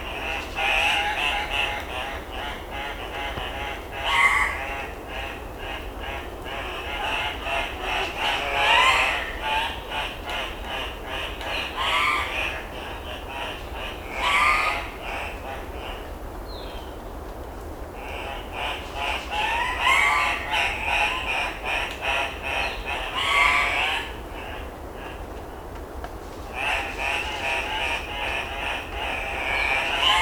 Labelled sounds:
Andean Cock-of-the-rock (Rupicola peruvianus)